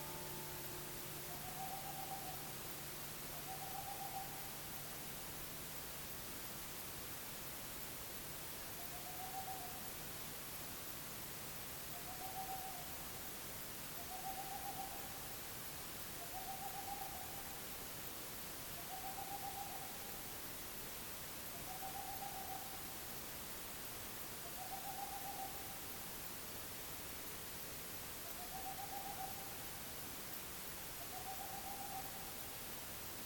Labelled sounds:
Boreal Owl (Aegolius funereus)